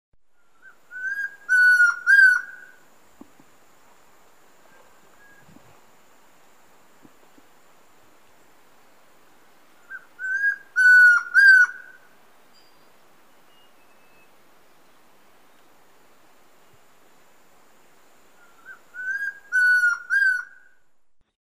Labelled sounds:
Chestnut-crowned Antpitta (Grallaria ruficapilla)
- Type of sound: song
- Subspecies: ruficapilla
- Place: Pichincha: Tandayapa ridge 3 km SSW Tandayapa, Ecuador
- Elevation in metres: 2300